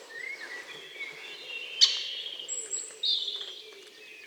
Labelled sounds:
Great Spotted Woodpecker (Dendrocopos major)
- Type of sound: call
- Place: Bellefontaine, Jura, Bourgogne-Franche-Comté, France
- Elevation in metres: 1300
- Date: 2021-04-19 06:30